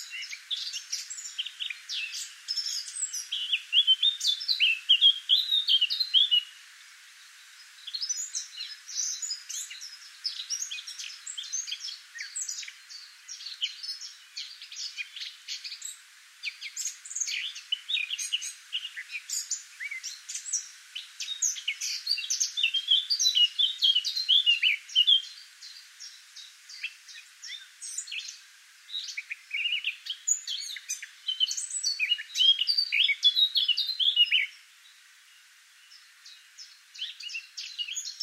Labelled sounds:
Eurasian Blackcap (Sylvia atricapilla)
- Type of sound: song